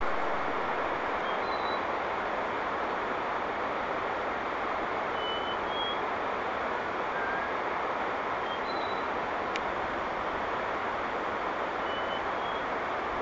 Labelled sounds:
Slaty-backed Nightingale-Thrush (Catharus fuscater)
- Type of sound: song
- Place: Santo Domingo, Mérida, Venezuela
- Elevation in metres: 1600
- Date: 2011-03-08